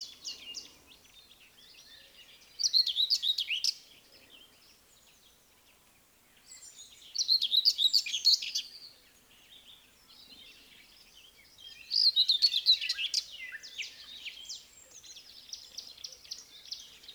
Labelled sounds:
Common Whitethroat (Curruca communis)
- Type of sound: song
- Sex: male
- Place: Neretas pagasts, Nereta Municipality, Latvia
- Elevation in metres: 100
- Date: 2017-07-24 07:01